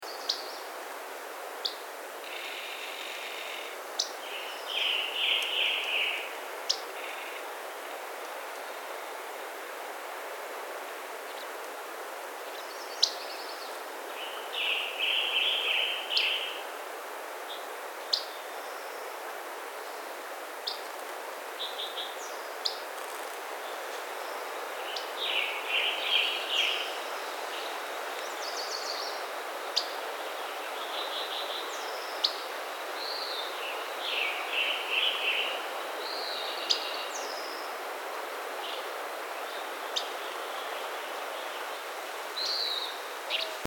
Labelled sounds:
American Grey Flycatcher (Empidonax wrightii)
- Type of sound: call
- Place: Yellowjacket Canyon, Montezuma Co., Colorado, United States
- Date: 2007-05-28 09:20